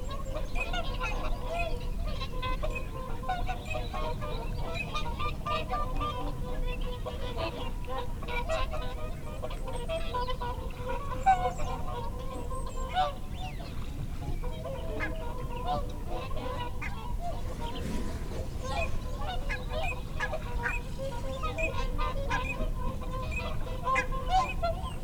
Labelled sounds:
Whooper Swan (Cygnus cygnus)